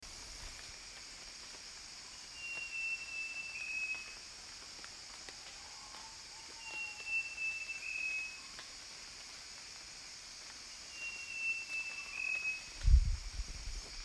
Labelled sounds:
Rusty Mouse-warbler (Origma murina)
- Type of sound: song
- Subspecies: murina
- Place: Menyambouw, Pegunungan Arfak, Papua Barat, Indonesia
- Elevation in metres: 1400
- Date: 2018-11-19 07:44
- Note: Recording not modified. Tropical mountainous rainforest